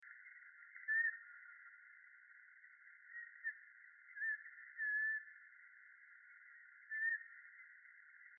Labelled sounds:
Audubon's Oriole (Icterus graduacauda)
- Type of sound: song
- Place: San Pedro Garza García, San Pedro Garza García, Nuevo León, Mexico
- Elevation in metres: 1300
- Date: 2021-06-16 06:39